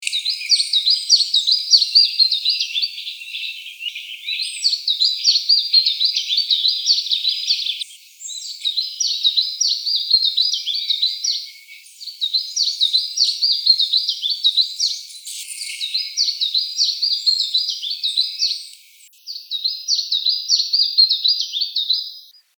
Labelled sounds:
Common Chiffchaff (Phylloscopus collybita)
- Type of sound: song
- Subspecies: tristis
- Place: Stockholm, Stockholm Municipality, Stockholms län, Sweden
- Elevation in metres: 30
- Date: 2020-06-10 08:30
- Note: The recording is filtered,and the intervals between vocalizations has been shortend. The bird sang from top of larktrees,djuring 2-3 minutes,then silence